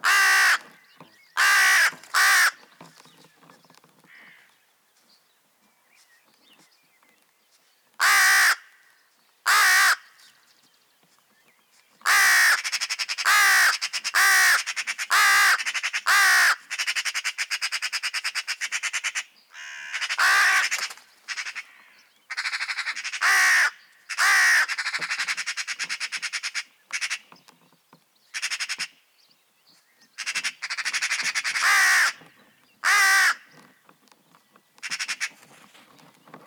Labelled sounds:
Carrion Crow (Corvus corone)
- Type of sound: call